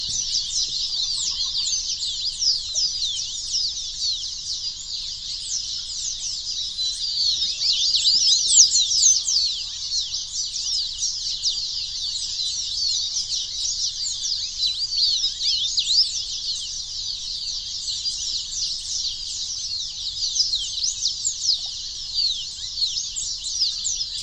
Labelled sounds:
Ruddy-breasted Seedeater (Sporophila minuta)
- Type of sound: call
- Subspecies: parva
- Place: Pijijiapan, Chiapas, Mexico
- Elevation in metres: 0
- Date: 2017-09-07 06:30
- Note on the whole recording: wildtronics mono amplified DR 05 roost